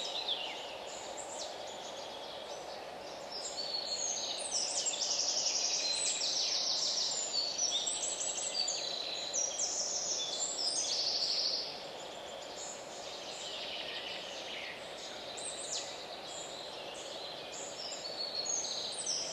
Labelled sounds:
Eurasian Wren (Troglodytes troglodytes)
- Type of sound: song